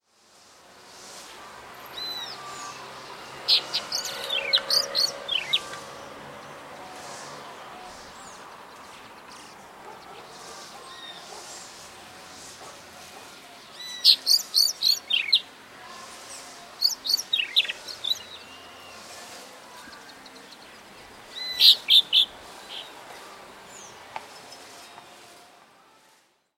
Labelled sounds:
Brown-chested Martin (Progne tapera)
- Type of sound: call, song
- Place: Centre Commercial Makoupy (near Matoury), Matoury, Arrondissement de Cayenne, French Guiana
- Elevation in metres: 10
- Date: 2019-08-20 11:00